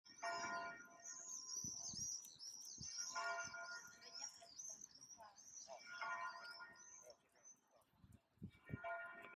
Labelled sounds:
Common Swift (Apus apus)
- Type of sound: song
- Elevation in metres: 50
- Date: 2017-05-22 09:30